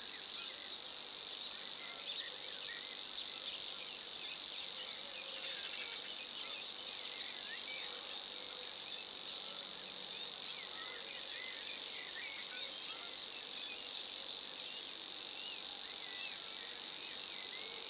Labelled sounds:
Savi's Warbler (Locustella luscinioides)